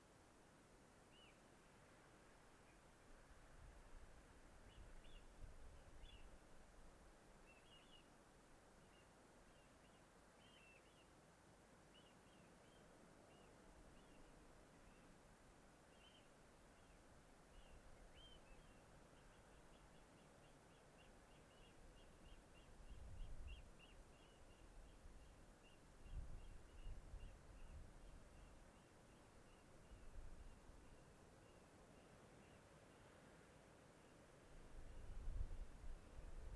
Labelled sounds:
Eurasian Oystercatcher (Haematopus ostralegus)
- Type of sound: call
- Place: Isle of Rum, Scotland, United Kingdom
- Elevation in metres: 10
- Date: 2021-03-17 03:00